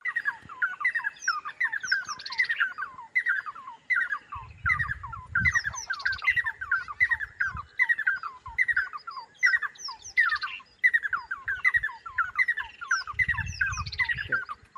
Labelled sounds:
Red-and-yellow Barbet (Trachyphonus erythrocephalus)
- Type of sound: duet
- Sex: female, male
- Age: adult
- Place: River circuit, Tarangire Np, Tanzania
- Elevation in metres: 1200
- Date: 2023-01-03 10:33